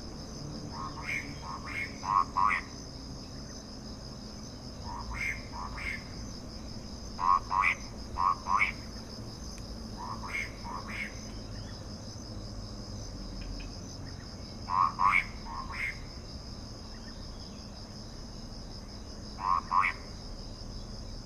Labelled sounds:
Taiwan Scimitar Babbler (Pomatorhinus musicus)
- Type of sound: song